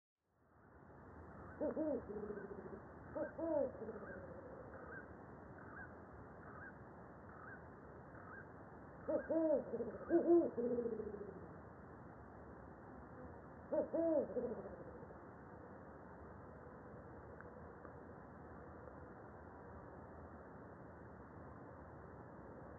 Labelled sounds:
Lesser Horned Owl (Bubo magellanicus)
- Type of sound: song
- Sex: female, male
- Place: Casablanca, Valparaíso Province, Valparaíso, Chile
- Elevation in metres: 360
- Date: 2012-11-19 19:30
- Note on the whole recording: Sonidos antropogénicos removidos. Filtro FFT. // Anthropogenic sounds removed. FFT Filter